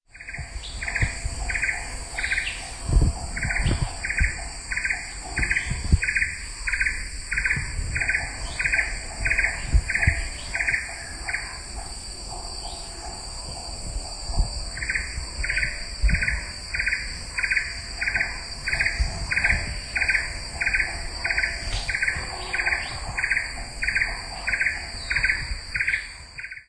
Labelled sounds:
Blue-eared Barbet (Psilopogon duvaucelii)
- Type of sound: song
- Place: Bentong, Bentong, Pahang, Malaysia
- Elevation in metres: 900
- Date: 2013-08-18 09:30